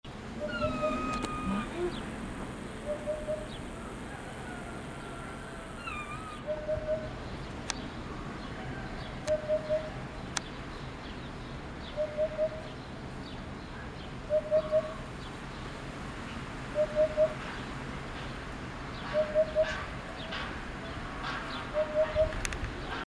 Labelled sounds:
Eurasian Hoopoe (Upupa epops)
- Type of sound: song
- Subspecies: epops
- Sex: male
- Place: Toky, Pidvolochys'kyi district, Ternopil's'ka oblast, Ukraine
- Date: 2015-04-26